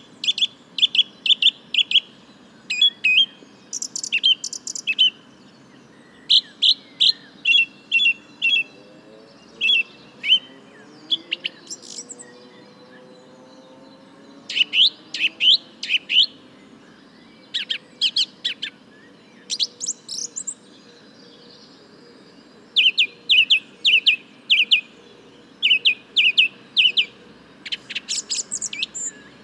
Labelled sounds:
Song Thrush (Turdus philomelos)
- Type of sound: song